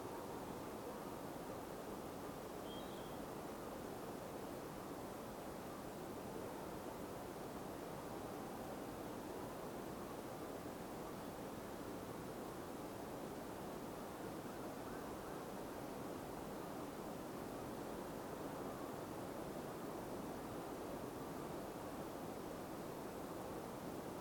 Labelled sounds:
Water Rail (Rallus aquaticus)
- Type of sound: call, flight call, nocturnal flight call
- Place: Filey, North Yorkshire, England, United Kingdom
- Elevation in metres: 40
- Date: 2022-04-15 02:15